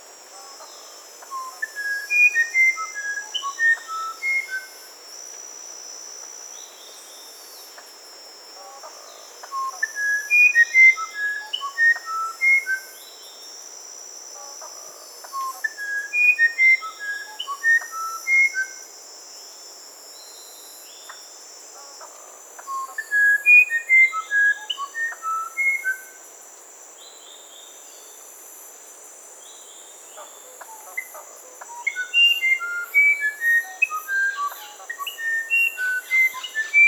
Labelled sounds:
Musician Wren (Cyphorhinus arada)
- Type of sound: song
- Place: Reserva Natural La Isla Escondida, Orito, Putumayo, Colombia
- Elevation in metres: 850
- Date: 2020-12-07 15:30